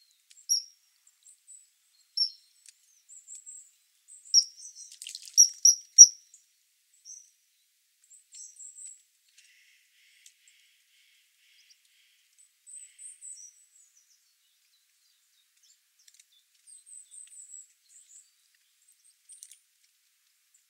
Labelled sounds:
Common Kingfisher (Alcedo atthis)
- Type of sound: call